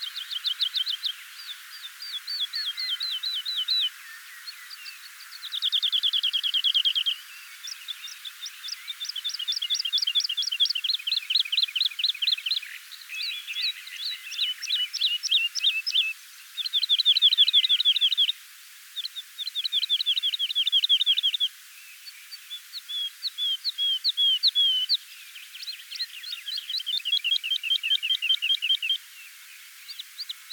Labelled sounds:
Woodlark (Lullula arborea)
- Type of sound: song